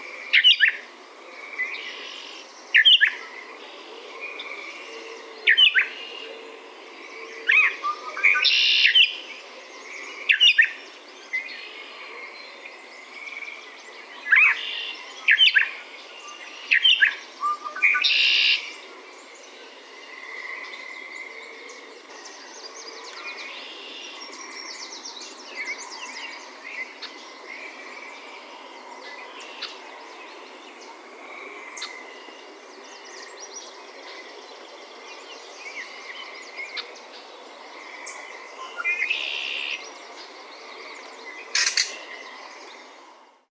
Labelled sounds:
Grey Catbird (Dumetella carolinensis)